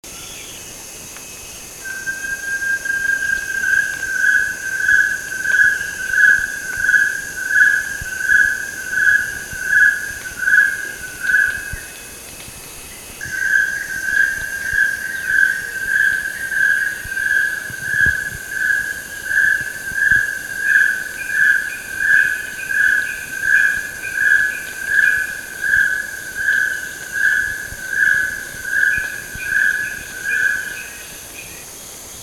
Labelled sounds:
Green-legged Partridge (Tropicoperdix chloropus)
- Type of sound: song
- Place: Headquarters Area, Khao Soi Dao Wildlife Sanctuary, Thailand
- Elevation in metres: 300
- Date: 1984-05-27 07:30